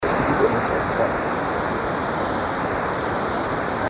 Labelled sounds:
Montane Woodcreeper (Lepidocolaptes lacrymiger)
- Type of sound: song
- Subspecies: aequatorialis
- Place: Cotopaxi: Las Palmas, Ecuador
- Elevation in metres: 2300
- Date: 1997-11-13